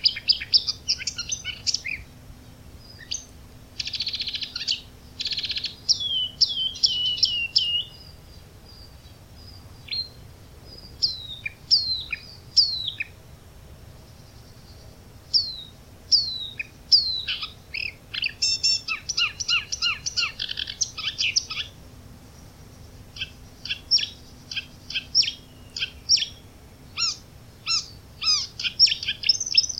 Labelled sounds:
Marsh Warbler (Acrocephalus palustris)
- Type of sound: song